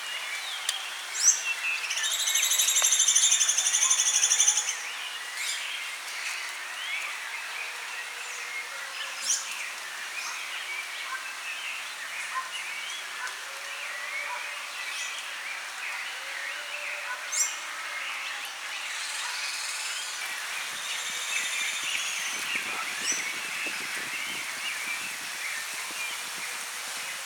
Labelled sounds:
Yellow-winged Tanager (Thraupis abbas)
- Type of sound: call, song
- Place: Planes de Renderos, San Salvador Department, El Salvador
- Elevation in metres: 900
- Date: 2018-05-07 16:40
- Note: Recording high-pass filtered and spliced